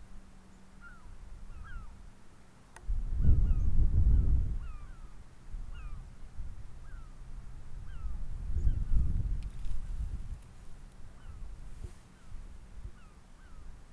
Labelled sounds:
European Herring Gull (Larus argentatus)